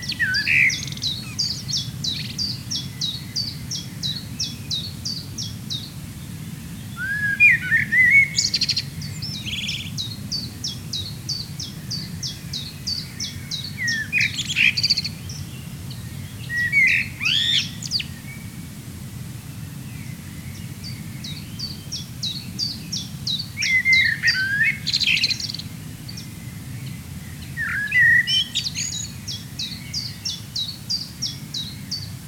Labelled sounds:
Common Blackbird (Turdus merula)
- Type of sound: song